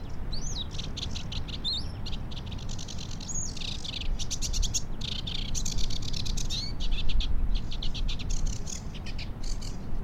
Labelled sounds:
Sedge Warbler (Acrocephalus schoenobaenus)
- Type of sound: song
- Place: Ladispoli, Città Metropolitana di Roma, Lazio, Italy
- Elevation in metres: 0
- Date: 2022-04-03 09:00